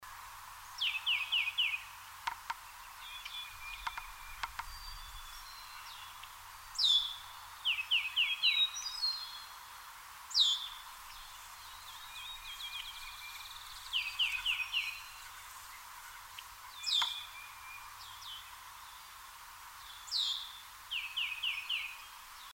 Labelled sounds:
Tufted Titmouse (Baeolophus bicolor)
- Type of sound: song
- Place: Hisle Park, United States
- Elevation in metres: 300
- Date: 2015-04-16